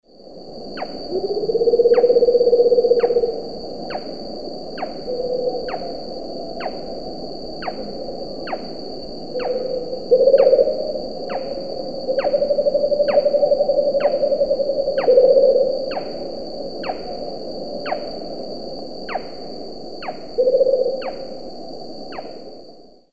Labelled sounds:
Rufous-capped Motmot (Baryphthengus ruficapillus)
- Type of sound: song
- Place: PN Iguazu, Yacui, Misiones, Argentina
- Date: 1994-03-13